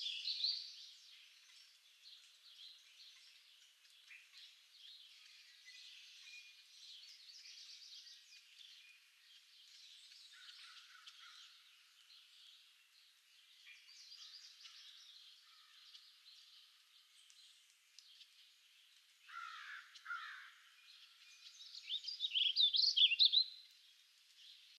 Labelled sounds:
Warbling Vireo (Vireo gilvus)
- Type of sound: song